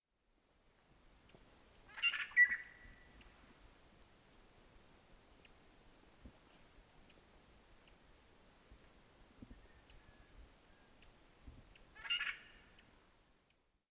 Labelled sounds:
Grey Treepie (Dendrocitta formosae)
- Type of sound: call
- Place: Shangrao Shi, Jiangxi Sheng, China
- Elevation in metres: 140
- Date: 2017-12-21 15:00